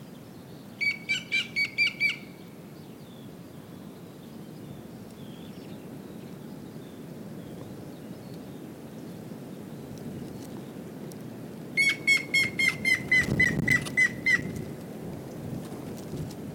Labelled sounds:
Grey-headed Woodpecker (Picus canus)
- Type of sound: song
- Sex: male
- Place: Gmina Maszewo (near Rożnowo Nowogardzkie), Goleniów County, West Pomeranian Voivodeship, Poland
- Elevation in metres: 40
- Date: 2022-03-28 10:00